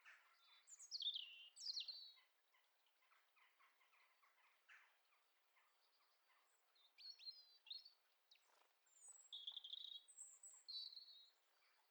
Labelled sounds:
European Robin (Erithacus rubecula)
- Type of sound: song